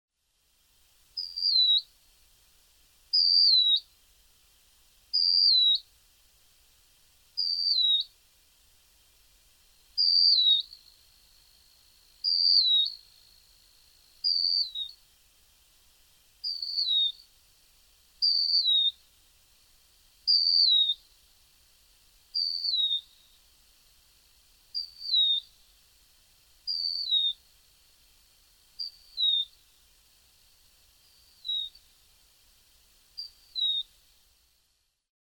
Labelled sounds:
Band-winged Nightjar (Systellura longirostris)
- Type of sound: Song
- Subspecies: atripunctata
- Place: Serrania de Acambuco (camino al Pozo Tuyunti), Tartagal, Salta, Argentina